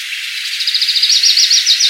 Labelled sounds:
Lucy's Warbler (Leiothlypis luciae)
- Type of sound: song
- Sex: male
- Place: Granite Basin Lake, Prescott National Forest, Yavapai County, Arizona, United States
- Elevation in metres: 1700
- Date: 2015-05-18 09:30
- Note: Clipped from Violet-green Swallow recording XC292151. Same individual as XC292149. Amplification, low and high pass filters used in Audacity